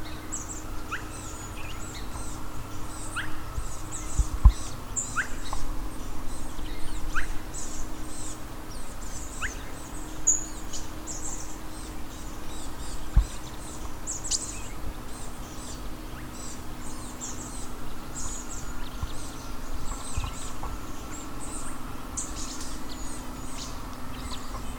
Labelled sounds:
Pacific-slope Flycatcher (Empidonax difficilis)